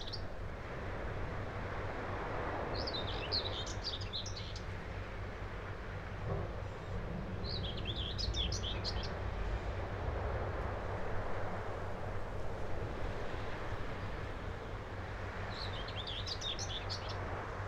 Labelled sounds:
Common Whitethroat (Curruca communis)